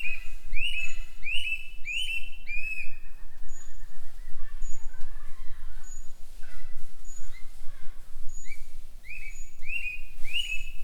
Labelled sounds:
Bright-rumped Attila (Attila spadiceus)
- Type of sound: song